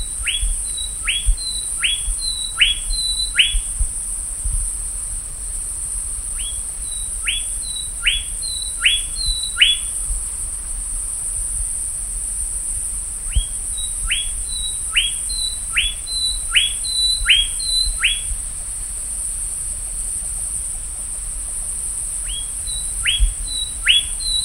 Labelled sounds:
Rusty-breasted Whistler (Pachycephala fulvotincta)
- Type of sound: song